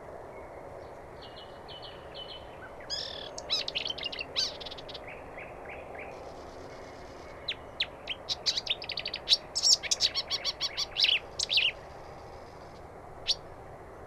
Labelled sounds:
Marsh Warbler (Acrocephalus palustris)
- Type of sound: song